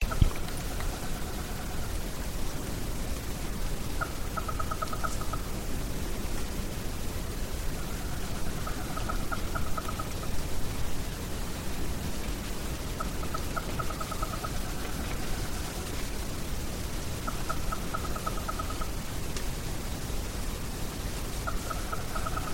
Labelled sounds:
Flores Scops Owl (Otus alfredi)
- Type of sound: song
- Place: Golo Lusang, Flores, Indonesia
- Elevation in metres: 1100
- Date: 2015-10-10 05:00
- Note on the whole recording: Amplified 20 db two birds calling